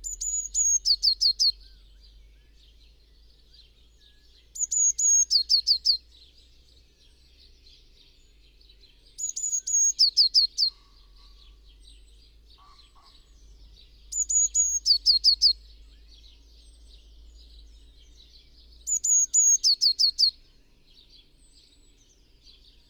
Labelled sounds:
Eurasian Blue Tit (Cyanistes caeruleus)